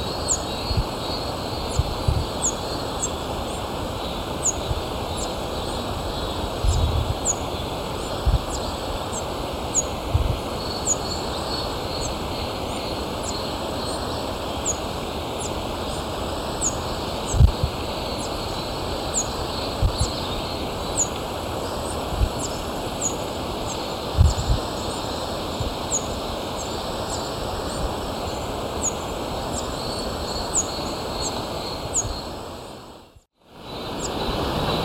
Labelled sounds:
Scarlet-and-white Tanager (Chrysothlypis salmoni)
- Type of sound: song